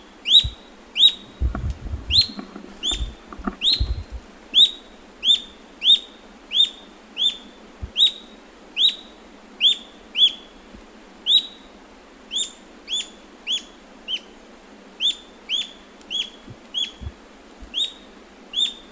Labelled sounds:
Olivaceous Woodcreeper (Sittasomus griseicapillus)
- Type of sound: song